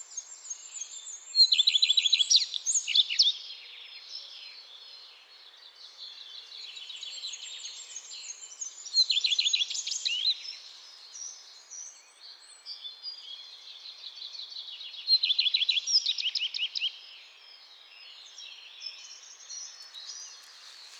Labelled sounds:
Common Redstart (Phoenicurus phoenicurus)